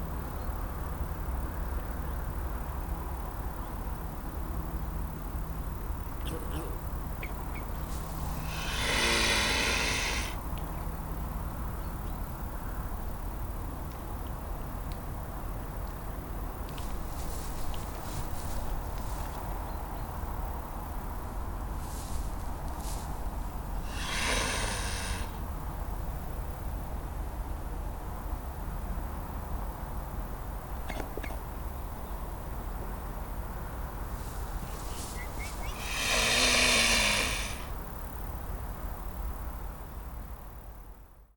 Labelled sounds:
Mute Swan (Cygnus olor)
- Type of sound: call